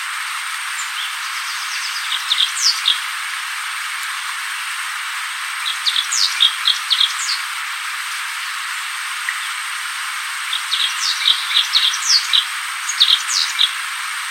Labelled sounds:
Mexican Chickadee (Poecile sclateri)
- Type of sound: call, song
- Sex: male
- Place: Mesa El Campanero, Yécora, Sonora, Mexico
- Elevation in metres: 2100
- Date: 2015-08-14 10:30
- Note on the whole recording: Habitat pine-oak-madrone forest with manzanita understory on top of mesa. Amplification, low and high pass filters used in Audacity